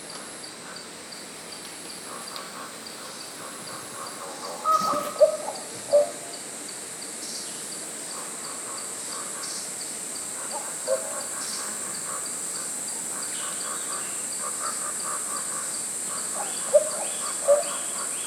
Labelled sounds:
Black Butcherbird (Melloria quoyi)
- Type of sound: call